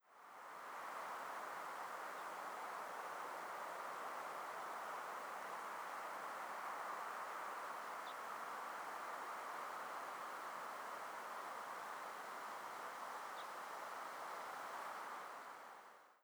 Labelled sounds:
Lesser Redpoll (Acanthis cabaret)
- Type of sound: nocturnal flight call
- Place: Kabeltromlebakken, Grenen, Skagen, Fredrikshavn Kommune, Denmark
- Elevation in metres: 0
- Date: 2020-08-24 05:00